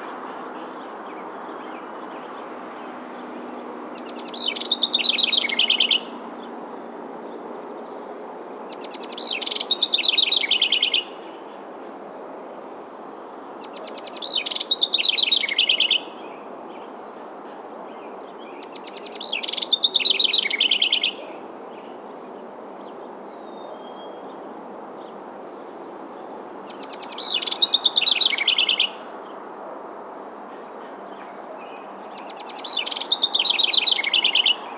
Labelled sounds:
House Wren (Troglodytes aedon)